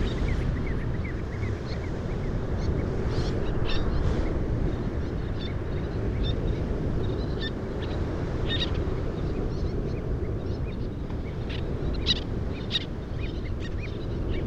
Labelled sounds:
Little Tern (Sternula albifrons)
- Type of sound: call